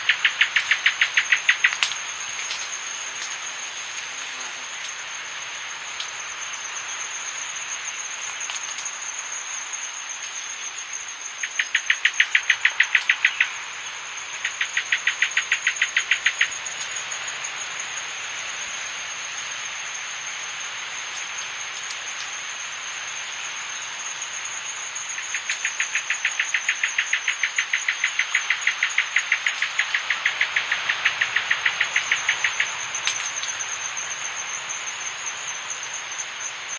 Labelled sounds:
Serra Antwren (Formicivora serrana)
- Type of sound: song